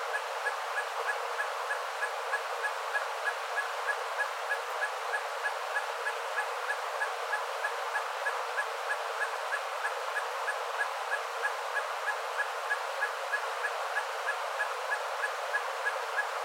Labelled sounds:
Large-footed Tapaculo (Scytalopus macropus)
- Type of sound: song